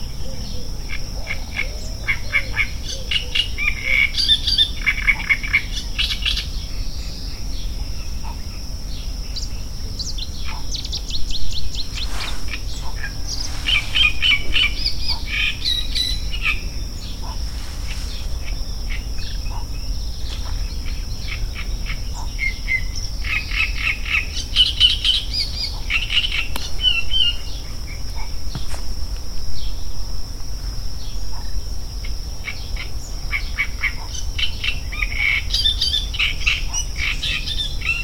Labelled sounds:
Great Reed Warbler (Acrocephalus arundinaceus)
- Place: Pla de Mallorca (near Can Picafort), Illes Balears, Illes Balears, Spain
- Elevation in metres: 0
- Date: 2022-06-07 08:00